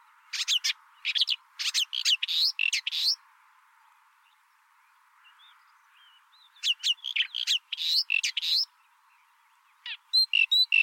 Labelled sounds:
Marsh Warbler (Acrocephalus palustris)
- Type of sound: song